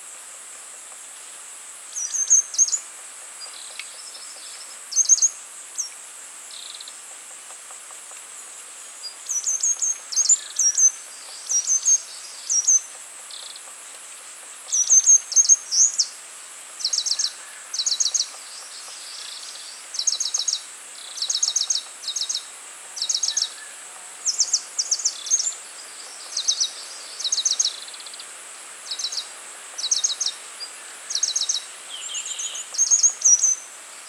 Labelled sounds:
Fire-capped Tit (Cephalopyrus flammiceps)